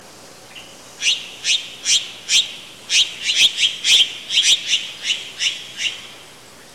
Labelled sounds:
Mexican Jay (Aphelocoma wollweberi)
- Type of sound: call
- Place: Cola de Caballo area, Nuevo Leon, Mexico
- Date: 2000-05-29 10:00